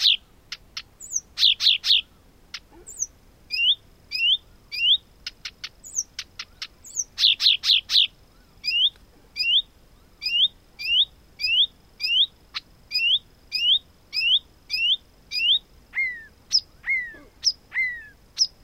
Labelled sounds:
Blyth's Reed Warbler (Acrocephalus dumetorum)
- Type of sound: song